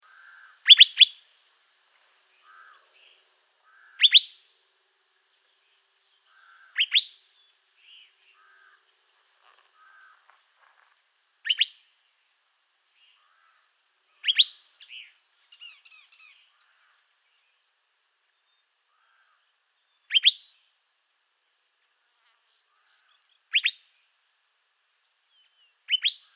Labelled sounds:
Curve-billed Thrasher (Toxostoma curvirostre)
- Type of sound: call
- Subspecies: palmeri
- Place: Bonita, Graham County, Arizona, United States
- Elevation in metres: 1300
- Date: 2020-08-03 10:44